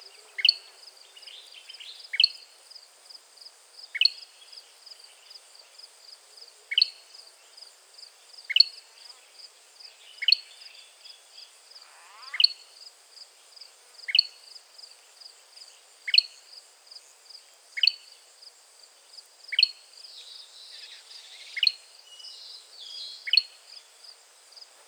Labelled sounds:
Singing Cisticola (Cisticola cantans)
- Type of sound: song
- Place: Coagri, Quinhámel, Biombo, Guinea-Bissau
- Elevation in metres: 10
- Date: 2023-06-21 09:00